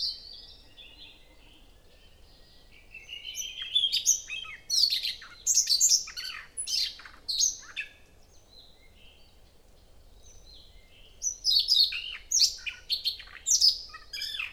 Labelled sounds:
Siberian Rubythroat (Calliope calliope)
- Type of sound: song